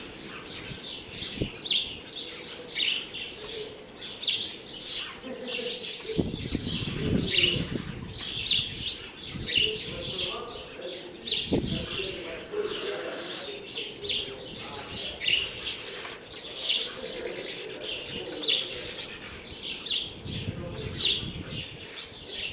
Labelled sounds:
House Sparrow (Passer domesticus)
- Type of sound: call